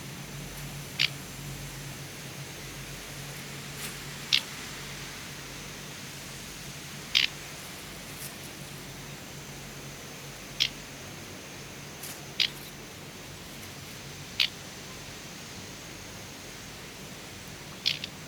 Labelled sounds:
Eurasian Reed Warbler (Acrocephalus scirpaceus)
- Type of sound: call